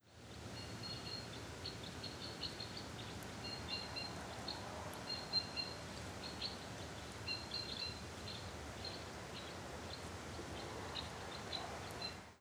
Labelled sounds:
Two-barred Crossbill (Loxia leucoptera)
- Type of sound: flight call
- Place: Kåddis, Umeå, Västerbottens län, Sweden
- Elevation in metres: 60
- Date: 2022-07-30 14:00